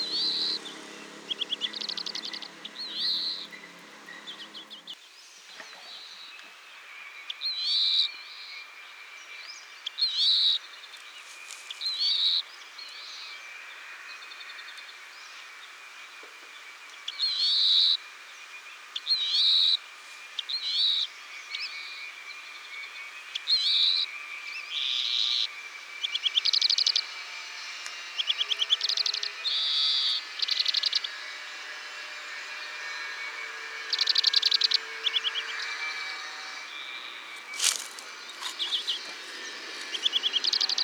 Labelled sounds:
Grey-capped Greenfinch (Chloris sinica)
- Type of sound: song